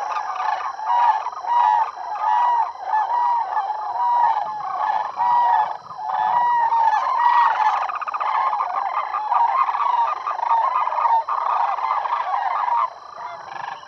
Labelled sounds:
Sandhill Crane (Antigone canadensis)
- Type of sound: call